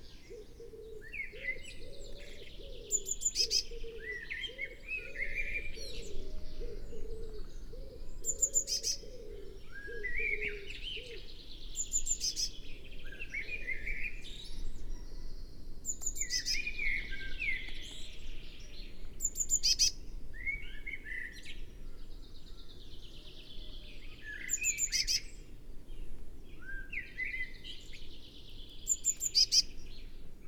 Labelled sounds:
Eurasian Blue Tit (Cyanistes caeruleus)
- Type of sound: call